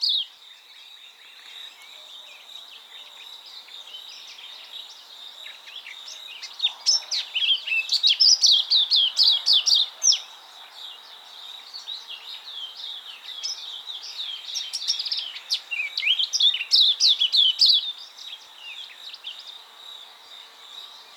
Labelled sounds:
Cape White-eye (Zosterops virens)
- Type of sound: song